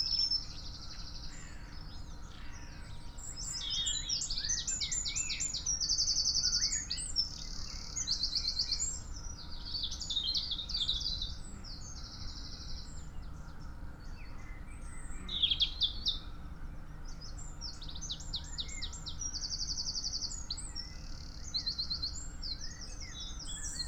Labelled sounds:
Eurasian Wren (Troglodytes troglodytes)
- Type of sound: song